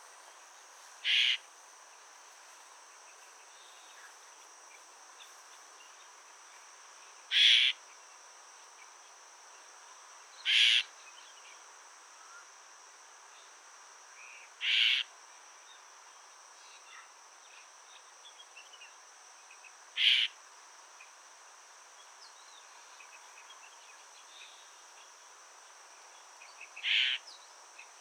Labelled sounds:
White-shouldered Starling (Sturnia sinensis)
- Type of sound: call
- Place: San Tin Fishponds, New Territories, Hong Kong, China
- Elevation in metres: 10
- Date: 2020-04-29 08:30